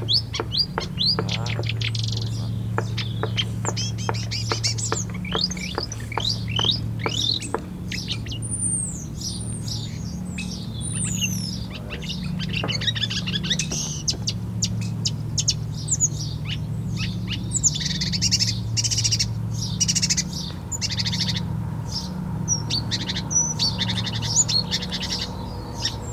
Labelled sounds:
Marsh Warbler (Acrocephalus palustris)
- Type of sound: song